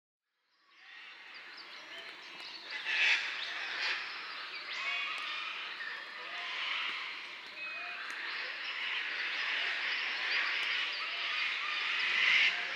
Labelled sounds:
Sulphur-crested Cockatoo (Cacatua galerita)
- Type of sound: call
- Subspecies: galerita
- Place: Ravenshoe District, Queensland, Australia
- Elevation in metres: 1000
- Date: 2020-01-20 08:00